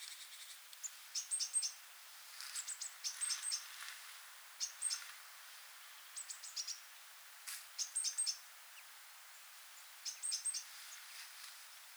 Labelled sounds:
Great Tit (Parus major)
- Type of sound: call